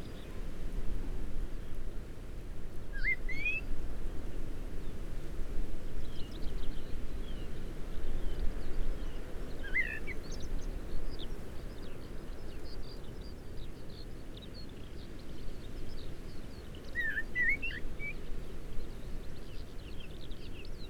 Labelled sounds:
Common Blackbird (Turdus merula)
- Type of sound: song